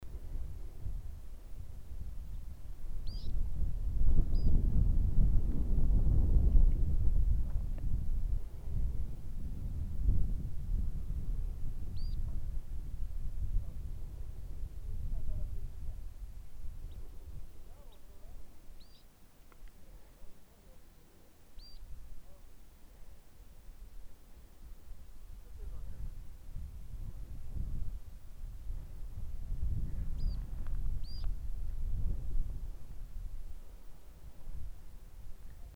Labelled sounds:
Straight-billed Earthcreeper (Ochetorhynchus ruficaudus)
- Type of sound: call
- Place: El Quemado, cuesta Ruta 52, Jujuy, Argentina
- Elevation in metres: 4200
- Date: 2012-02-14 12:00